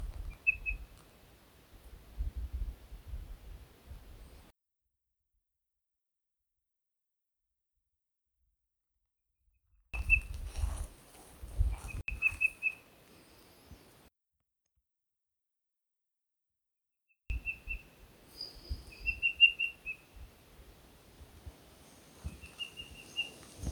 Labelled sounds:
Western Osprey (Pandion haliaetus)
- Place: Jyväskylä sub-region (near Jyväskylä), Jyväskylä, Central Finland, Finland
- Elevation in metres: 170
- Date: 2020-07-01 15:00